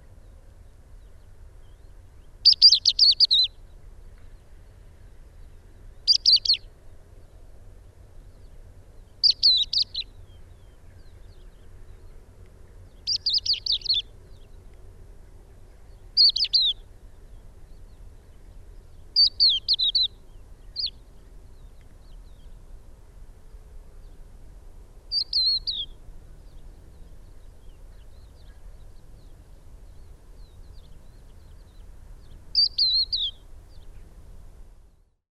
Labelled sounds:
Crested Lark (Galerida cristata)
- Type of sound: song